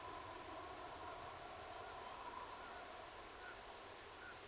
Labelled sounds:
Redwing (Turdus iliacus)
- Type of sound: nocturnal flight call
- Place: Hov, Uppsala, Uppsala län, Sweden
- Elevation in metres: 30
- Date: 2023-04-22 02:58